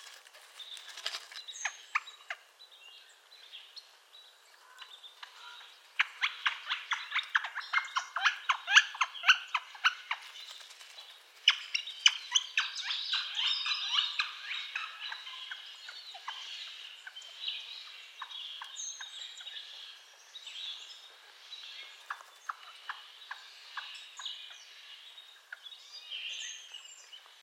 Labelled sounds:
Northern Flicker (Colaptes auratus)